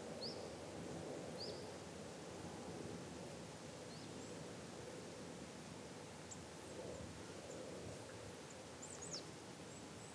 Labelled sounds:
Common Chiffchaff (Phylloscopus collybita)
- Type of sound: call